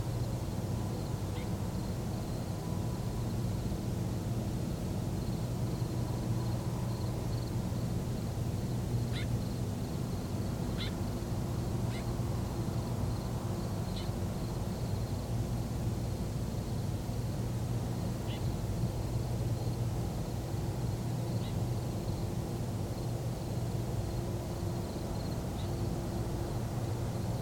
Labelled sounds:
Trumpeter Finch (Bucanetes githagineus)
- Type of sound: call, flight call, nocturnal flight call
- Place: Province de Boulemane, Fès-Meknès, Morocco
- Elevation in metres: 950
- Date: 2020-05-02 01:15